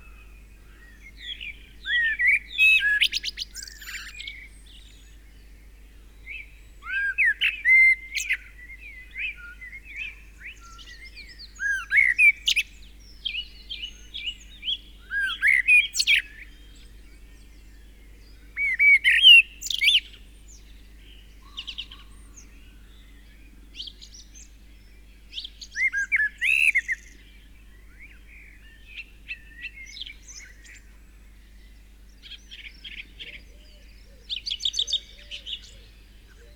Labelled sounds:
Common Blackbird (Turdus merula)
- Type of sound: song